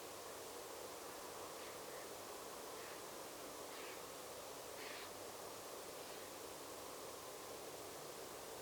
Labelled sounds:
Jack Snipe (Lymnocryptes minimus)
- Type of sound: flight call, nocturnal flight call
- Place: Tjele, Viborg Municipality, Central Denmark Region, Denmark
- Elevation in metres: 10
- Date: 2022-04-28 22:00